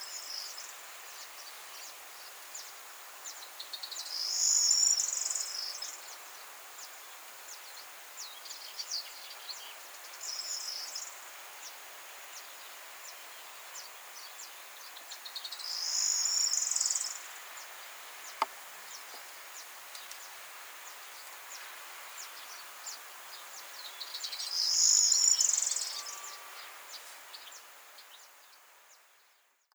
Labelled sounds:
Corn Bunting (Emberiza calandra)
- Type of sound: song